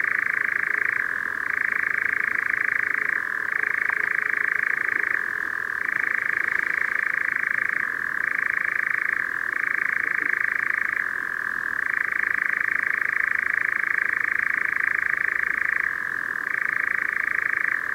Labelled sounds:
European Nightjar (Caprimulgus europaeus)